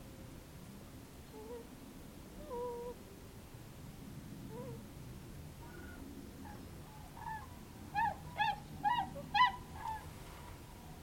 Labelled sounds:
Tundra Swan (Cygnus columbianus)
- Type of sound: flight call
- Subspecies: bewickii
- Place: Outines, Marne, Grand Est, France
- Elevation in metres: 120
- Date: 2018-11-24 15:00